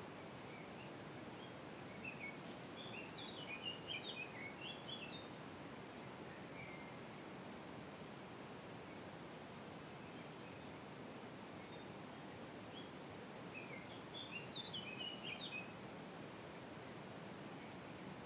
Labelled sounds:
Eurasian Golden Oriole (Oriolus oriolus)
- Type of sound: song